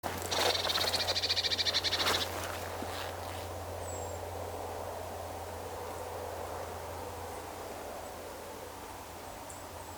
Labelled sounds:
Eurasian Blue Tit (Cyanistes caeruleus)
- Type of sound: call
- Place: Dubovskiy rayon, Volgogradskaya oblast', Russian Federation
- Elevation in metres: 130
- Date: 2016-10-10 06:00